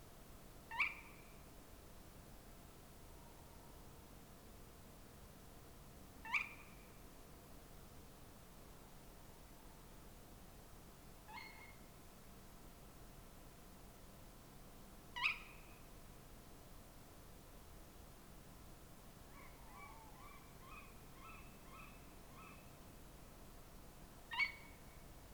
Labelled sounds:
Tawny Owl (Strix aluco)
- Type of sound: call
- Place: Sury-le-Comtal, Loire, Auvergne-Rhône-Alpes, France
- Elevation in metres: 380
- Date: 2020-11-10 01:00